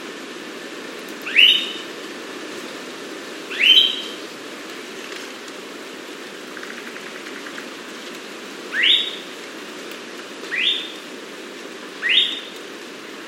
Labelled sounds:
Blue-backed Manakin (Chiroxiphia pareola)
- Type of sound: call
- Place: Murici Serra de Ouro, Alagoas, Brazil
- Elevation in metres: 480
- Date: 2017-03-10 10:00